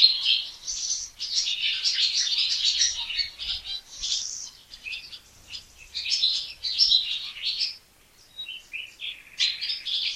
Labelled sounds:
Barn Swallow (Hirundo rustica)